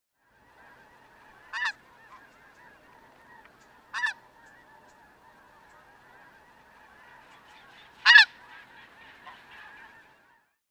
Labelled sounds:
Snow Goose (Anser caerulescens)
- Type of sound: flight call
- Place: Vendel Road, Salton Sea NWR, Brawley, Imperial County, California, United States
- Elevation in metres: -70
- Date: 2018-01-18 12:08
- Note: dozen in flight